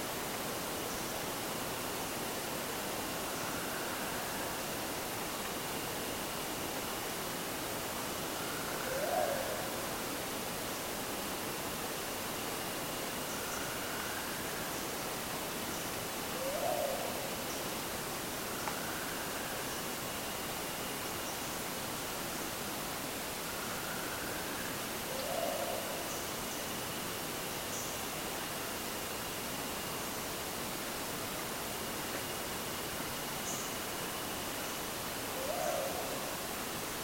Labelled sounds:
African Wood Owl (Strix woodfordii)
- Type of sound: call